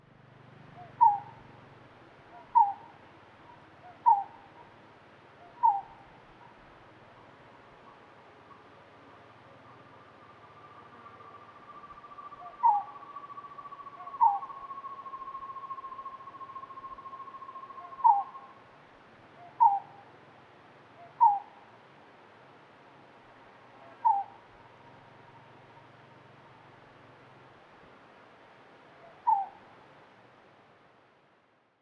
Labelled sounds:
Lineated Barbet (Psilopogon lineatus)
- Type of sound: song
- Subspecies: hodgsoni
- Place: Ban Na Seuk forest, Thaphangthong, Savannakhet, Laos
- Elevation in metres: 170
- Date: 2022-01-29 07:50